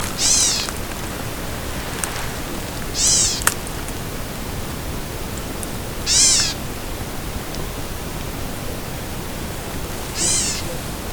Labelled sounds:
Black-capped Gnatcatcher (Polioptila nigriceps)
- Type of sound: call
- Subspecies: restricta
- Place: Montosa Canyon, Santa Cruz County, AZ, United States
- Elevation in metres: 1400
- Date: 2014-01-19 12:31